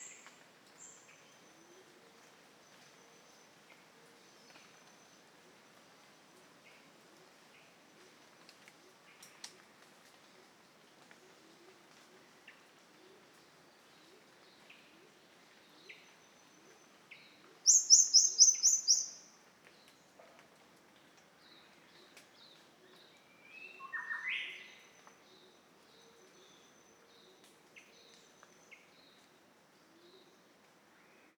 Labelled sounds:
Mistletoebird (Dicaeum hirundinaceum)
- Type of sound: song